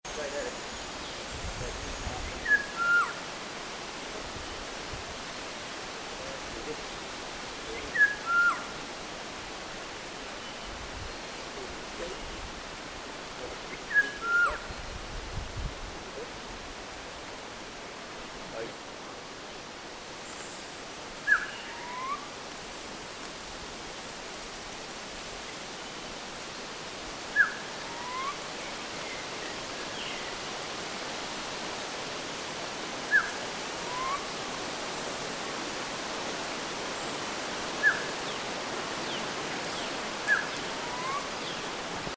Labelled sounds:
White-lored Oriole (Oriolus albiloris)
- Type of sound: song
- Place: Luzon; Subic Bay, Philippines
- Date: 2010-04-10
- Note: Previously published on AVoCet as AV10573. Certainty: 100%. ID determined by: not specifically indicated; recordist normally sees birds recorded and indicates if any question; matches XC cuts. GPS: estimate from GPS